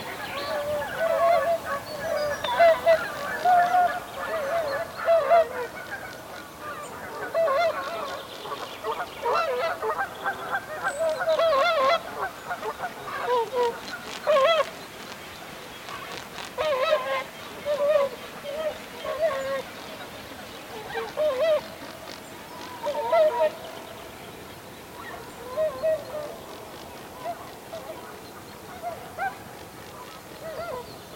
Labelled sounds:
Tundra Swan (Cygnus columbianus)
- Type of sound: call, flight call
- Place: Essen, Antwerpen, Vlaanderen, Belgium
- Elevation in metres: 20
- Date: 2021-02-28 00:00